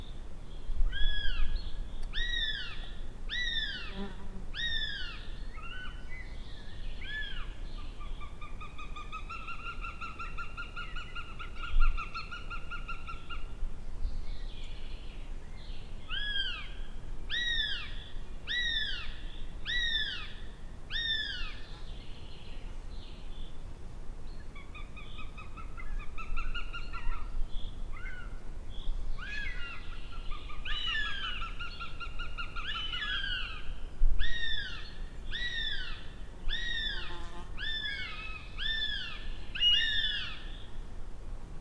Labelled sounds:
Northern Goshawk (Accipiter gentilis)
- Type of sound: begging call, call
- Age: juvenile
- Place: Gmina Rymanów, krośnieński, Województwo podkarpackie, Poland
- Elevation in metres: 650
- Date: 2018-07-03 18:30
- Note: not less than 3 juv; same as: XC425918, adult call